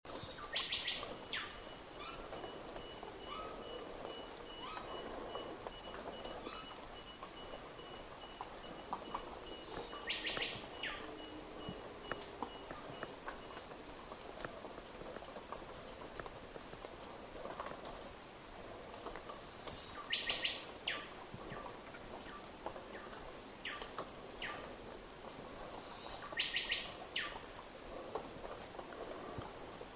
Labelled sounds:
Regent Whistler (Pachycephala schlegelii)
- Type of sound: song
- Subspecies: obscurior
- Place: Kumul Lodge, Enga province, Papua New Guinea
- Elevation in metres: 2800
- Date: 2014-04-18 16:00